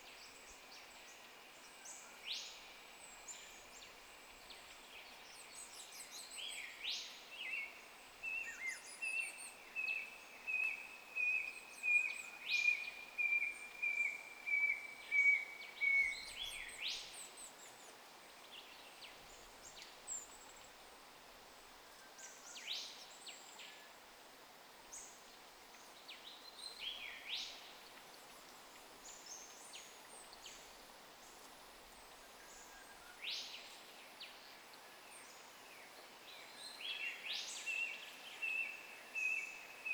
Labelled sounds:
Brush Cuckoo (Cacomantis variolosus)
- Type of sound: call